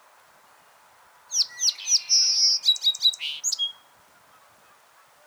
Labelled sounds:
Song Sparrow (Melospiza melodia)
- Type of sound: song
- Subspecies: montana
- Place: Boulder, Boulder County, Colorado, United States
- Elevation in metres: 1600
- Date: 2018-03-20 10:15
- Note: This Song Sparrow is singing at almost the exact moment of the vernal equinox. Presumed subspecies by range